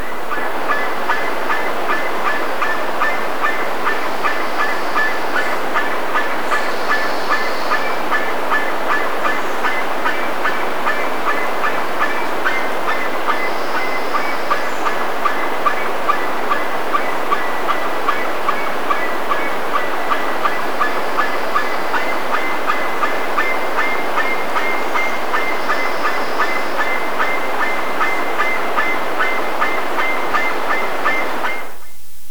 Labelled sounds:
Cauca Guan (Penelope perspicax)
- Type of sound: alarm call
- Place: Parque Regional Barbas-Bremen, Filandia, Quindio. Sector Barbas, Colombia
- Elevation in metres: 1900
- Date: 2008-01-14 09:15
- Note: Ref: OHM021A 0928. One bird singing in the Canopy